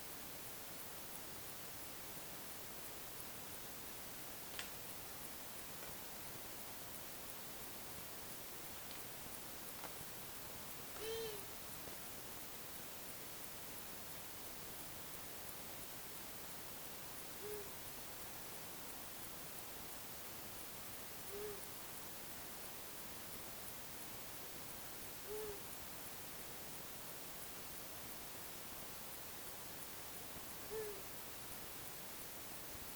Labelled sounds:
Long-eared Owl (Asio otus)